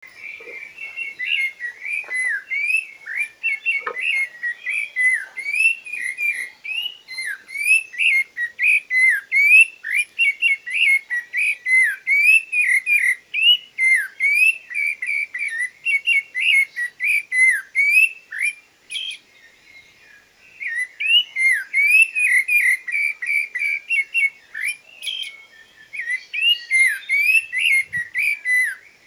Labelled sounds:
Rufous-bellied Thrush (Turdus rufiventris)
- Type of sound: song
- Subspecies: rufiventris
- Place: Pelotas, Pelotas, Rio Grande do Sul, Brazil
- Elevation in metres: 10
- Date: 2015-10-31 06:00